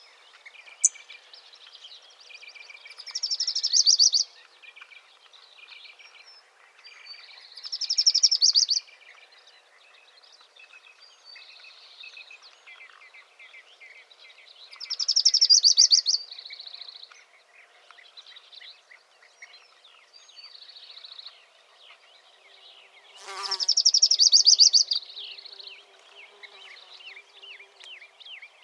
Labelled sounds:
Lucy's Warbler (Leiothlypis luciae)
- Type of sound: song
- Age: adult
- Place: Benson, Cochise County, Arizona, United States
- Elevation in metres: 1400
- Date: 2020-05-16 05:39